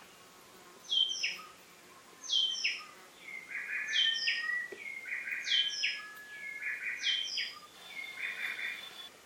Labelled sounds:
Moustached Wren (Pheugopedius genibarbis)
- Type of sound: call, song
- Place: Sinop, Cascalheiras - Mato Grosso, Brazil
- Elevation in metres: 340
- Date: 2022-09-18 7:52
- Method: in the hand
- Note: Região de mata secundária, com terreno cascalhoso e floresta baixa com algumas áreas descobertas